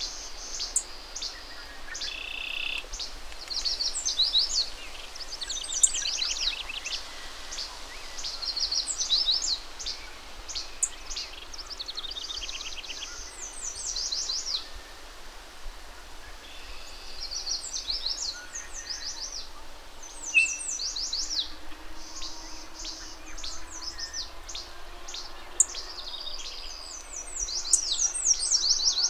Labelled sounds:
Least Flycatcher (Empidonax minimus)
- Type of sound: song